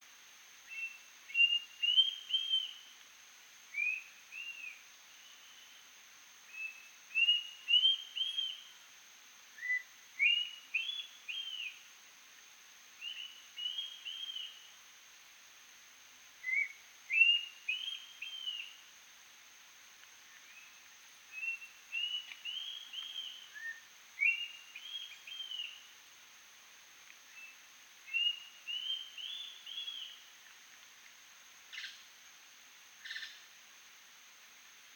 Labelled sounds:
Grey-hooded Attila (Attila rufus)
- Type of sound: call, song
- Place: Doutor Pedrinho, Doutor Pedrinho, Santa Catarina, Brazil
- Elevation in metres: 500
- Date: 2015-02-16 14:51